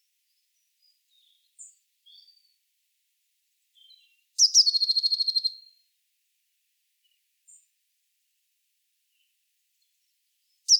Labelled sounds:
Eurasian Blue Tit (Cyanistes caeruleus)
- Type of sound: song